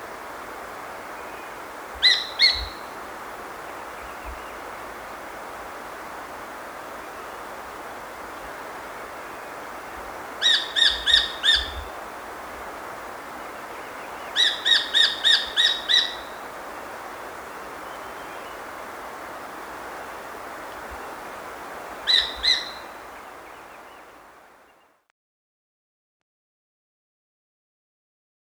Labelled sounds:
Black-billed Treehunter (Thripadectes melanorhynchus)
- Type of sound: song